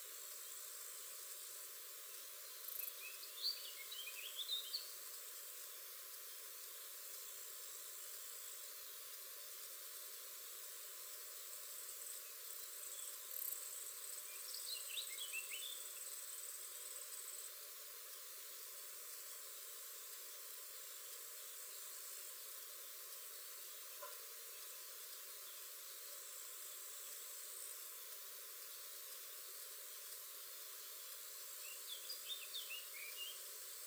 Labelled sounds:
Eurasian Blackcap (Sylvia atricapilla)
- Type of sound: song